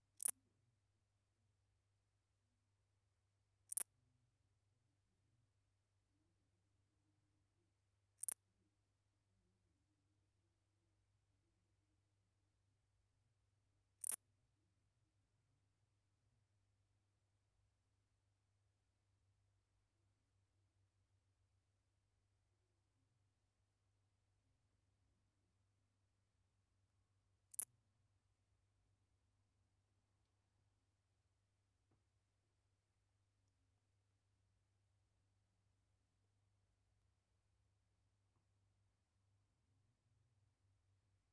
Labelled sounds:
Corsican Saddle Bush-cricket (Corsteropleurus chopardi)
- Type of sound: calling song